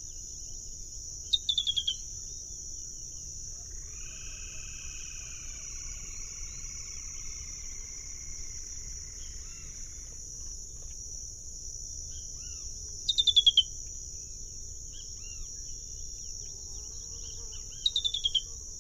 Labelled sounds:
Grey-breasted Crake (Laterallus exilis)
- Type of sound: call